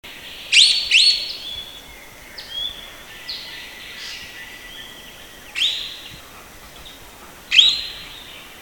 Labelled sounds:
Grey-headed Parakeet (Psittacula finschii)
- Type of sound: flight call
- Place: Mae Ping National Park Amphoe Li, Lamphun, Thailand
- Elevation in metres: 500
- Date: 2014-03-09 07:45
- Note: A few in treetops along Thung Kik Road